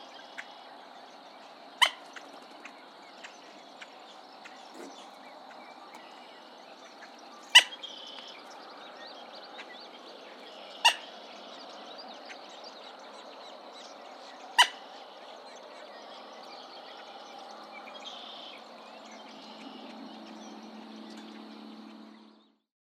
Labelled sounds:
Common Gallinule (Gallinula galeata)
- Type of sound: call